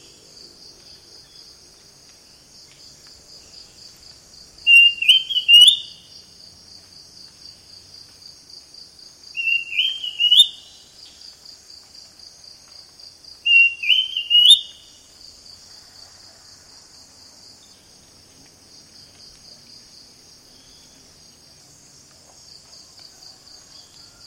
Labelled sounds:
White-chested Babbler (Pellorneum rostratum)